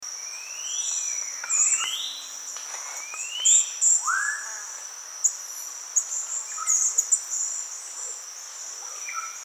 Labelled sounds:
Finsch's Pygmy Parrot (Micropsitta finschii)
- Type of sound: call
- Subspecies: nanina
- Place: Mt Austen, Guadalcanal, Solomon Islands
- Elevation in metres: 380
- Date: 2015-09-20 07:33